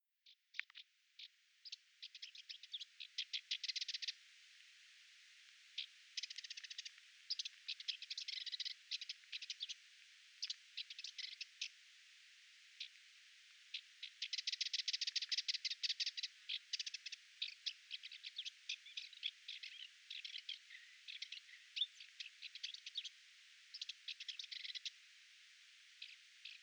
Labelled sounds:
Cyprus Warbler (Curruca melanothorax)
- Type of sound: song
- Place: Har Hanegev Hadromi (near Eilat), Be'er Sheva, South District, Israel
- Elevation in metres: 400
- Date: 2019-02-05 11:36